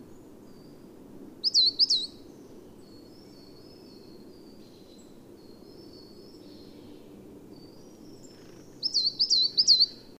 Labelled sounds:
Coal Tit (Periparus ater)
- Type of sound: song